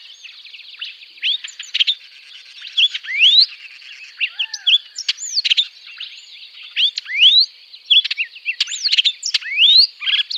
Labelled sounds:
Hooded Oriole (Icterus cucullatus)